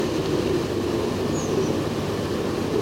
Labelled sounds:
Redwing (Turdus iliacus)
- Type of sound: aberrant, call, flight call, nocturnal flight call
- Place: Great Britain (near Scopwick), Lincolnshire, England, United Kingdom
- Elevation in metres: 20
- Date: 2020-10-22 04:34
- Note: Recorder runs all night in rural Lincolnshire. Audacity Noise Reduction applied to recording and 300Hz low-cut filter set on recorder. Aberrant Redwing, or something else?